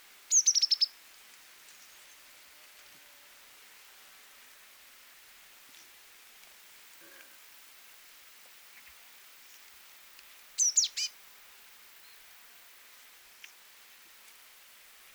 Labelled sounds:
Azure Tit (Cyanistes cyanus)
- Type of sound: call